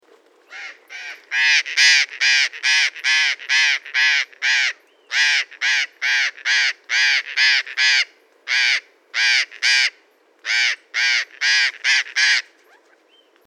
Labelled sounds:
Burrowing Parrot (Cyanoliseus patagonus)
- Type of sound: call
- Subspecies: bloxami
- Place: Lago Colbun, VII Region, Chile
- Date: 2010-02-02 20:30
- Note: calls from a single perched bird; appeared to be a young bird